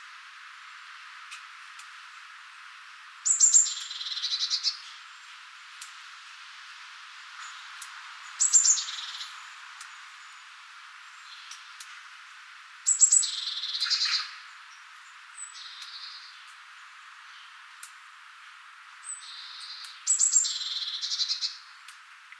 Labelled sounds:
Eurasian Blue Tit (Cyanistes caeruleus)
- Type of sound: 'alarm angry'